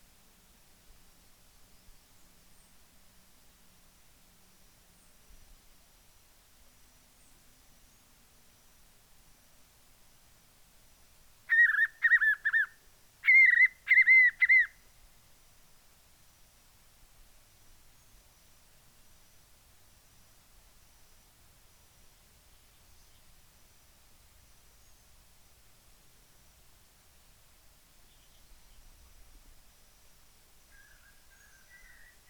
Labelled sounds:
Caatinga Puffbird (Nystalus maculatus)